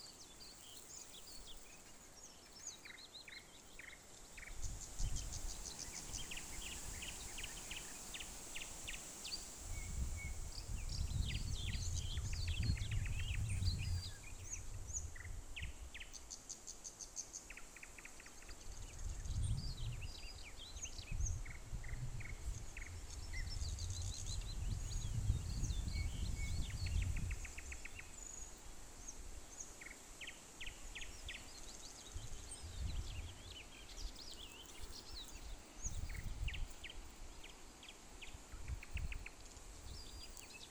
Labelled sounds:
Thrush Nightingale (Luscinia luscinia)
- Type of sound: song